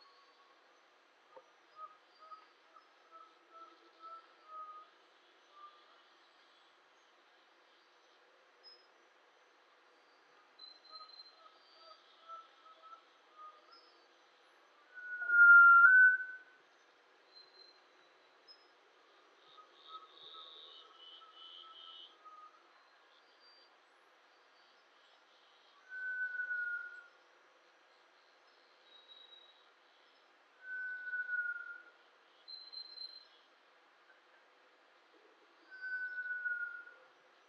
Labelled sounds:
Sunbittern (Eurypyga helias)
- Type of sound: song